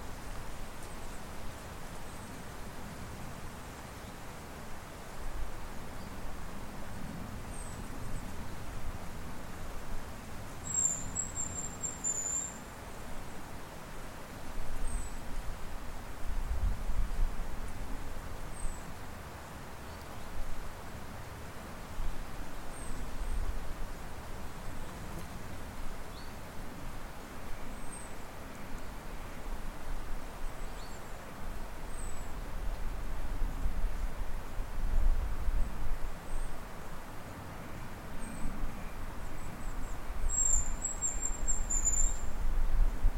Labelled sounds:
Hazel Grouse (Tetrastes bonasia)
- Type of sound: song